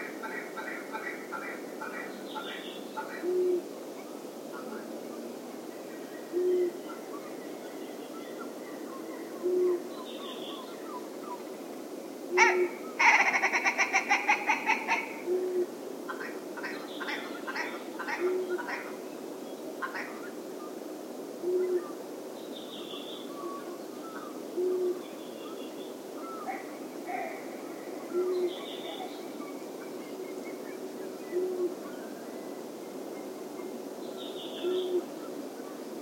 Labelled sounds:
Long-eared Owl (Asio otus)
- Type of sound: song